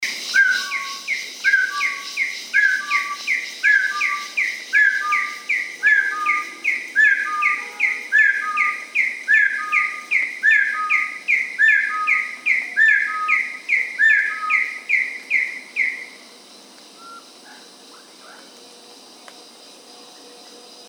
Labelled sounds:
Malayan Partridge (Arborophila campbelli)
- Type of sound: Duet, song
- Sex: female, male
- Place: Bukit Fraser, border of Pahang and Selangor, Malaysia
- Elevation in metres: 1200
- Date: 2014-04-05 14:13